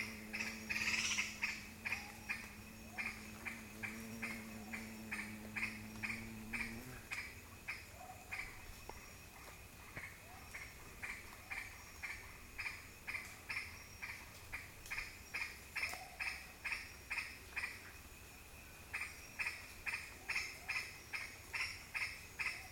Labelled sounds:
Green Aracari (Pteroglossus viridis)
- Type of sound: call